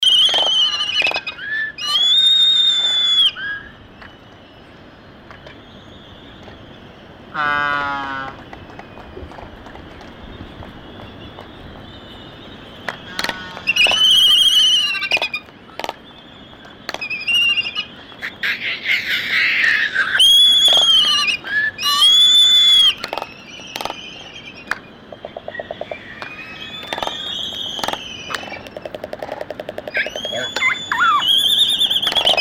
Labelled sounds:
Laysan Albatross (Phoebastria immutabilis)
- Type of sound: call, song
- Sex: female, male
- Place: Sand Island Midway Atoll, United States
- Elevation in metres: 10
- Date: 1997-12-26
- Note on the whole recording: Pair of laysans dancing